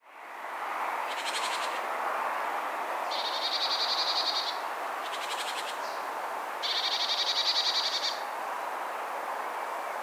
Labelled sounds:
Marsh Tit (Poecile palustris)
- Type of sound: call
- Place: Wingert, Schlins, Vorarlberg, Austria
- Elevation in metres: 550
- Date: 2021-07-10 08:20